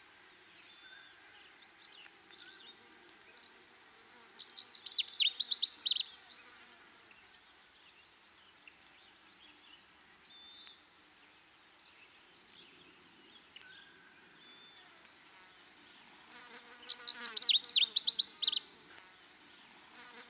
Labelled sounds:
Lazuli Bunting (Passerina amoena)
- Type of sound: song